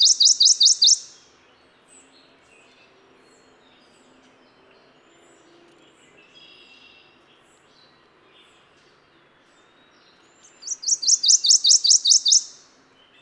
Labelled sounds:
Prothonotary Warbler (Protonotaria citrea)